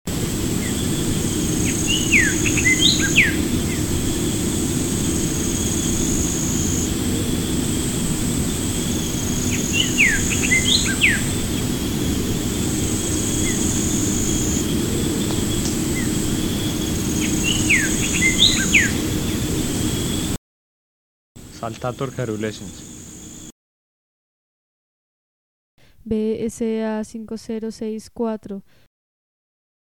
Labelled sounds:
Olivaceous Saltator (Saltator olivascens)
- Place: Isla de Tierra Bomba, Colombia
- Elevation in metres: 100
- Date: 1996-01-08